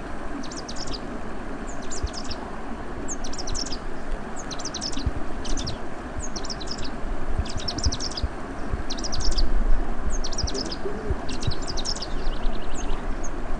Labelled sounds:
Giant Conebill (Conirostrum binghami)
- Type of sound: song